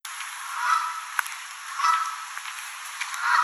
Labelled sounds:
Canada Goose (Branta canadensis)
- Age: adult
- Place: Fenway Park, United States
- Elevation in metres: 43
- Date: 2021-10-06 16:00